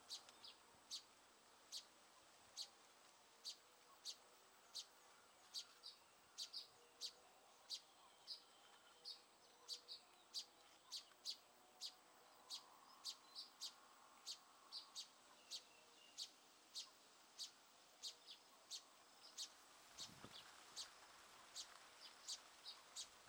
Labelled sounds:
Baya Weaver (Ploceus philippinus)
- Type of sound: call